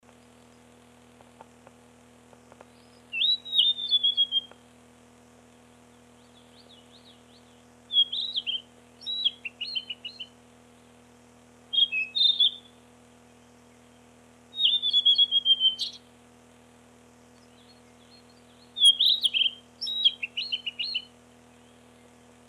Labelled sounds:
Blue-and-white Flycatcher (Cyanoptila cyanomelana)
- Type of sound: song
- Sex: male
- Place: Bychikha, Khabarovsky District, Khabarovsk Krai, Russian Federation
- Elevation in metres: 80
- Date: 1994-05-20 18:00